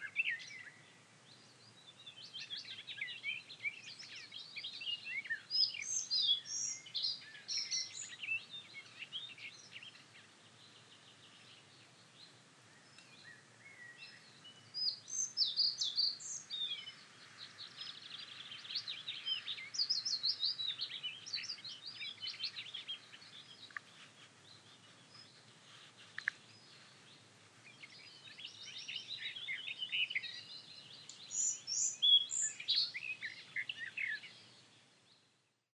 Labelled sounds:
Collared Flycatcher (Ficedula albicollis)
- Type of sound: song